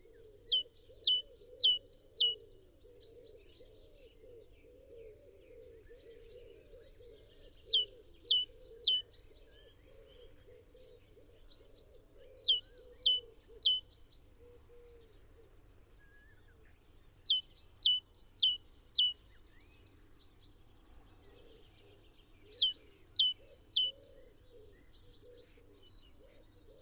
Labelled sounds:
Great Tit (Parus major)
- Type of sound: song